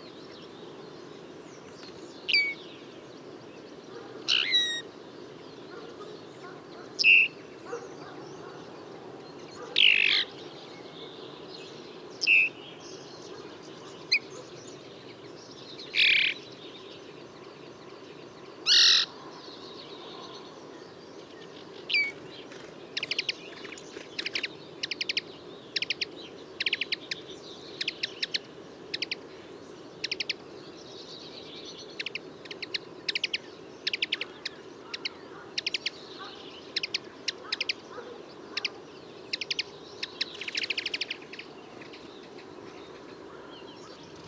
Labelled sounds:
Common Linnet (Linaria cannabina)